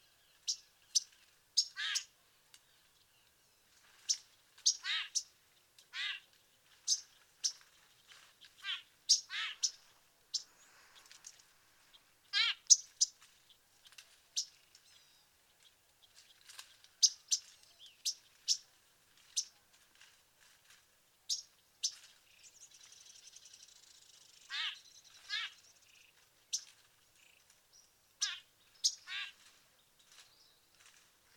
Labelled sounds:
Black-vented Oriole (Icterus wagleri)
- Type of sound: call